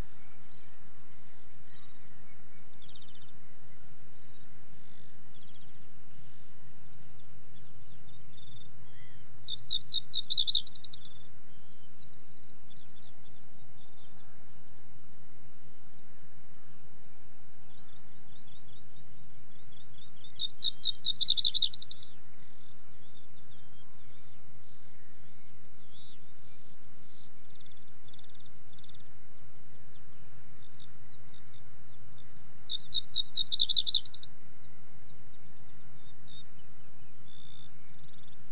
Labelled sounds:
Common Reed Bunting (Emberiza schoeniclus)
- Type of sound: song